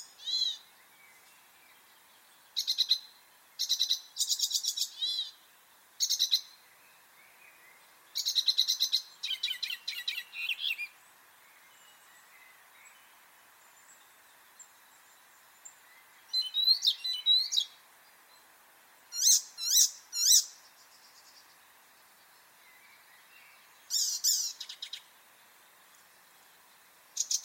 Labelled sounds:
Icterine Warbler (Hippolais icterina)
- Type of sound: song